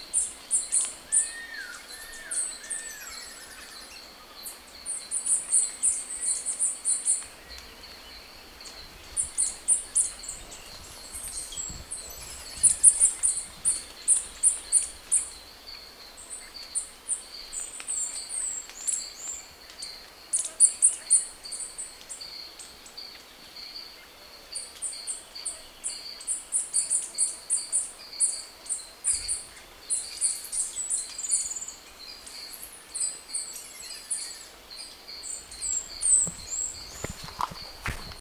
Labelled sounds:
Forest Fody (Foudia omissa)